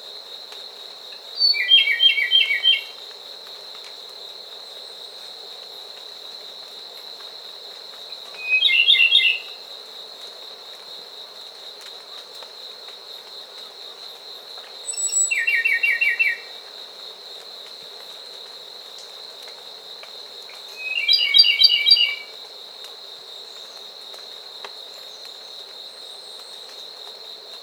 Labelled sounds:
Ryukyu Robin (Larvivora komadori)
- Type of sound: song